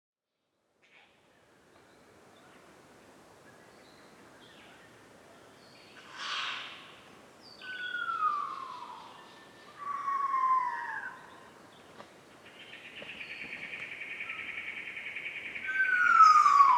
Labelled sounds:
Satin Bowerbird (Ptilonorhynchus violaceus)
- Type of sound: call
- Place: Enfield State Forest, New South Wales, Australia
- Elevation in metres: 1100
- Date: 2020-06-26 06:30